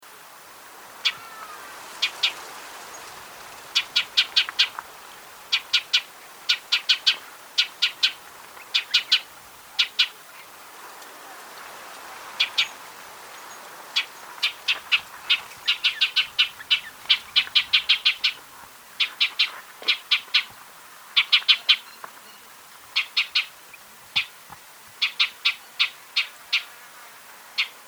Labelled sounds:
Shining Sunbird (Cinnyris habessinicus)
- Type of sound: call
- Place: Bilen Lodge, Afar, Ethiopia
- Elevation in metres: 750
- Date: 2015-12-11